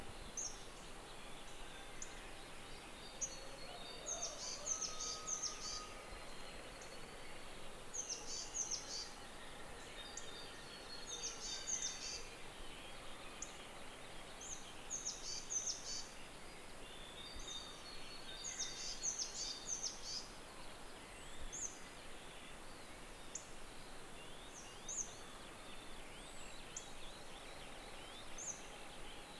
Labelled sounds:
Great Tit (Parus major)
- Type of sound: song
- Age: adult
- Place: Dubrava, Brescki rajon, Brest Region, Belarus
- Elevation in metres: 160
- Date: 2022-05-08 05:57
- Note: Hi. What do you think about tits here (vertical lines from 4 sec.)? Is there a Hawfinch too? I am sure about Skylark, European Robin and Golden Oriole